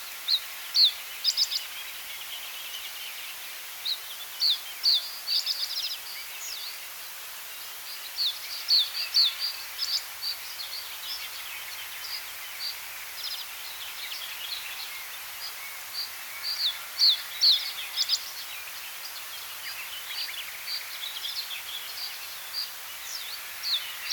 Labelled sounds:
Common Reed Bunting (Emberiza schoeniclus)
- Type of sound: song
- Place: Donja Dubrava, Općina Donja Dubrava, Međimurje County, Croatia
- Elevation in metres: 130
- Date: 2022-04-29 08:31